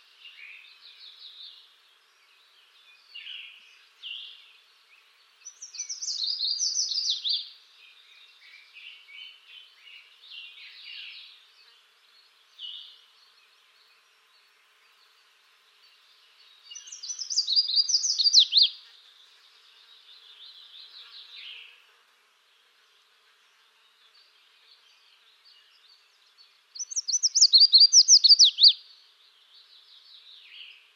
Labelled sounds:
Red-faced Warbler (Cardellina rubrifrons)
- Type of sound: song